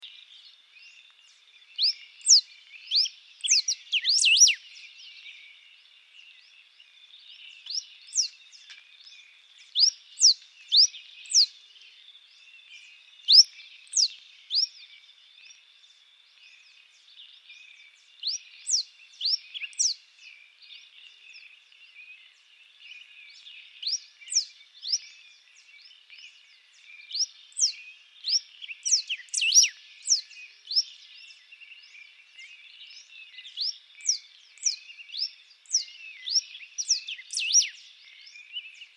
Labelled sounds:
Golden-billed Saltator (Saltator aurantiirostris)
- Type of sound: dawn song
- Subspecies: hellmayri
- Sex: male
- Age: adult
- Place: Reserva Paraba Frente Roja (Armonia), Departamento de Cochabamba, Bolivia
- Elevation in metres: 1500
- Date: 2021-11-20 05:15